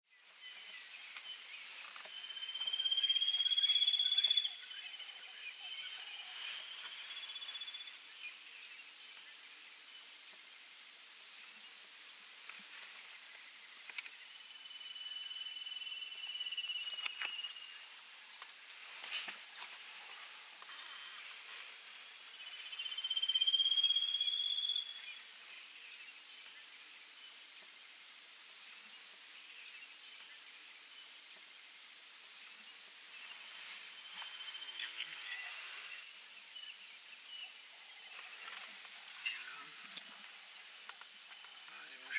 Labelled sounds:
Trilling Cisticola (Cisticola woosnami)
- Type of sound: song
- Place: Lake Mburo National Park, Kiruhura, Western Region, Uganda
- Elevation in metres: 1300
- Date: 2015-02-22 16:08
- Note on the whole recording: Three individuals countersinging. Habitat: accacia savanna